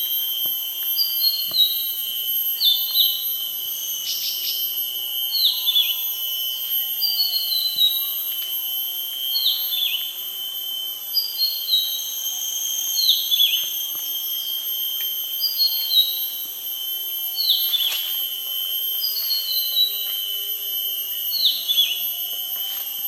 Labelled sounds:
Streaked Bulbul (Ixos malaccensis)